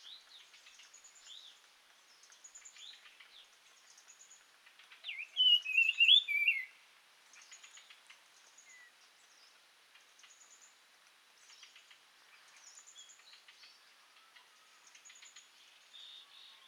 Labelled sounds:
Brown-cheeked Fulvetta (Alcippe poioicephala)